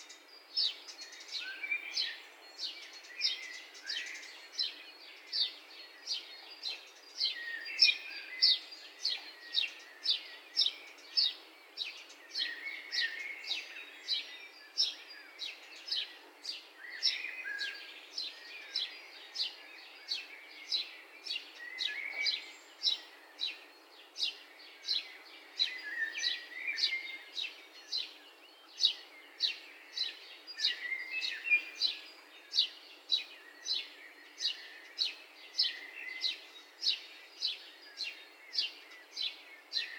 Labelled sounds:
House Sparrow (Passer domesticus)